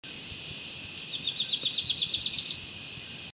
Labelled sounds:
Rufous Gnateater (Conopophaga lineata)
- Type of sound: song
- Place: Pilar do Sul, Sao Paulo State, Brazil
- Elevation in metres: 800